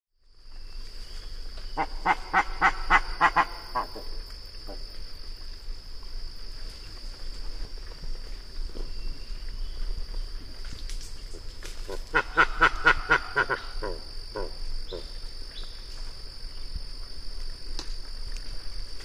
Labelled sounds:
Boat-billed Heron (Cochlearius cochlearius)
- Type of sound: call
- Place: PN Tikal, Petén, Guatemala
- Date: 2024-02-19 08:00